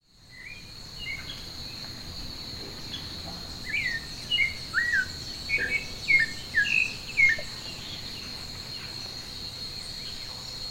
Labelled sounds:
Clay-colored Thrush (Turdus grayi)
- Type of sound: song
- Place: Hotel Tinamú Birding Nature Reserve, Colombia
- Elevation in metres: 1000
- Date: 2016-03-02 16:00
- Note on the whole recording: understory-secondary growth